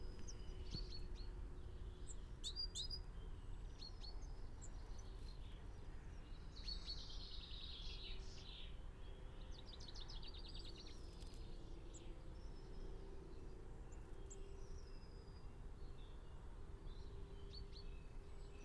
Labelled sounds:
Great Tit (Parus major)
- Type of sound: call
- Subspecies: newtoni
- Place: Ryedale District (near Helperthorpe), North Yorkshire, England, United Kingdom
- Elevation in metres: 80
- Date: 2024-02-13 07:32